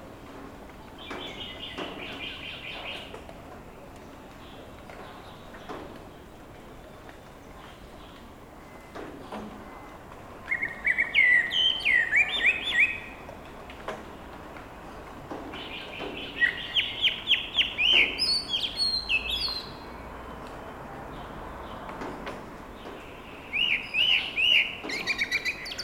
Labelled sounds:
Chinese Blackbird (Turdus mandarinus)
- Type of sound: song